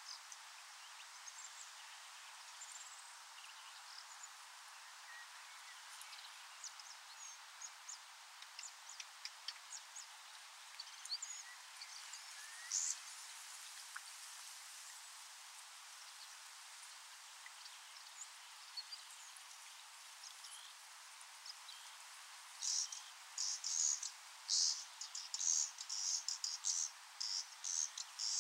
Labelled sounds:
Whinchat (Saxicola rubetra)